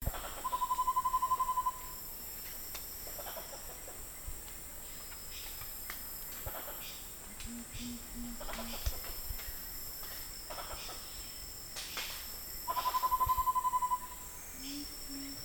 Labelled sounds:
Chestnut-winged Babbler (Cyanoderma erythropterum)
- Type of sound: song
- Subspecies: pyrrhophaeum
- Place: Berbak NP area (loc.2), Sumatra, Indonesia
- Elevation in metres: 20
- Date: 2014-08-14 16:48